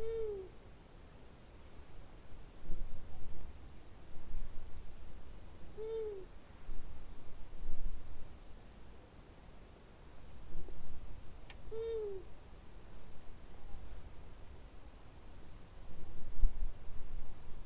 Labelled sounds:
Long-eared Owl (Asio otus)
- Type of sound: song